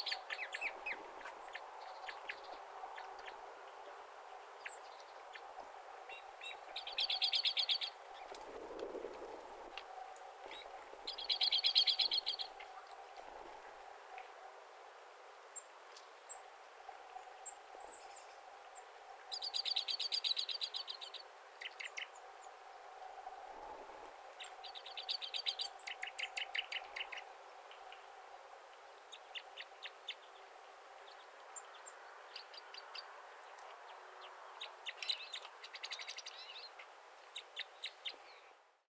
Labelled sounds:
Two-barred Crossbill (Loxia leucoptera)
- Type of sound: song